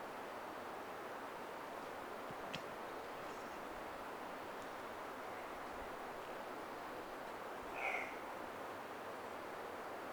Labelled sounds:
Andean Cock-of-the-rock (Rupicola peruvianus)
- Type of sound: song